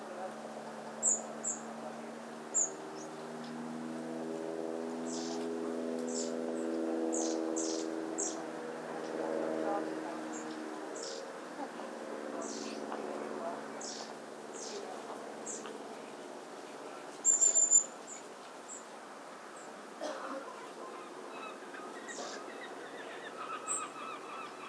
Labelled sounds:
Long-tailed Tit (Aegithalos caudatus)
- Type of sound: call
- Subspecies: rosaceus
- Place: Knott End-on-Sea, Fylde, Lancashire, England, United Kingdom
- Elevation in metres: 0
- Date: 2016-11-11 11:49